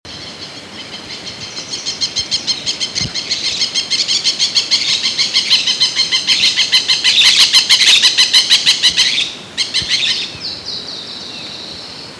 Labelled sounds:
Maroon-bellied Parakeet (Pyrrhura frontalis)
- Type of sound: flight call
- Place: Parque Estadual Mata dos Godoy, Londrina, Parana, Brazil
- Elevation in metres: 520
- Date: 2008-07-14 09:15